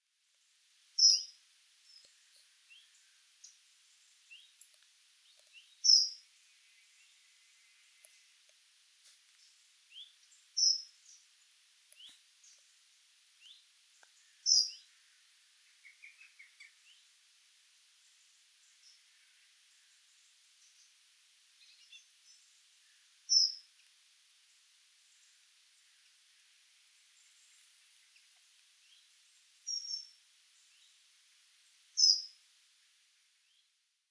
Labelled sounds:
Dunnock (Prunella modularis)
- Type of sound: call
- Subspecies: occidentalis
- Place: Castlemorton Common, Worcestershire, England, United Kingdom
- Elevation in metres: 50
- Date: 2022-07-23 07:15